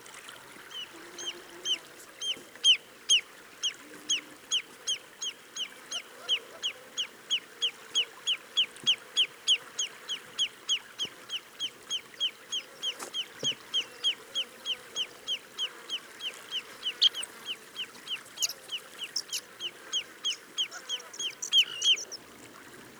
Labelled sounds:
Lesser Yellowlegs (Tringa flavipes)
- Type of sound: call
- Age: adult
- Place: Est Parraga, Yacuma, Beni Department, Bolivia
- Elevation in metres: 150
- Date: 2023-08-31 08:40